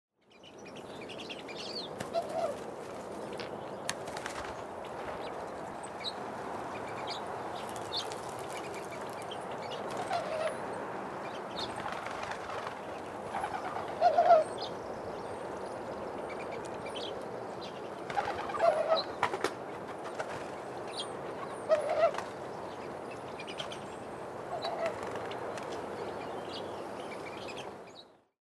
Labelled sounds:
White-winged Dove (Zenaida asiatica)
- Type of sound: call
- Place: Davis Mountains State Park, Jeff Davis Co, Texas, United States
- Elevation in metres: 1500
- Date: 2012-04-04 14:00
- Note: one White-winged Dove chasing another